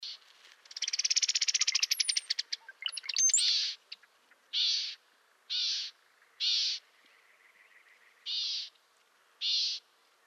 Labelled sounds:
Black-tailed Gnatcatcher (Polioptila melanura)
- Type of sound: scold
- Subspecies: lucida
- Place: Foothills Road, Cochise County, Arizona, United States
- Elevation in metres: 1300
- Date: 2015-05-24 08:22
- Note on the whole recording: two Black-tailed Gnatcatchers scolding four male and one female Brown-headed Cowbird that were in full courtship mode, and flew off; neither gnatcatcher was an adult male